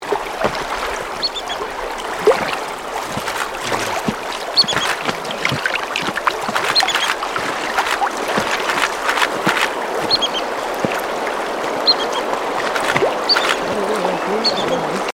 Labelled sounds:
Ibisbill (Ibidorhyncha struthersii)
- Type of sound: song
- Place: Nameri National Park, Assam, India
- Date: 2009-02-08
- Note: Two birds flying low over river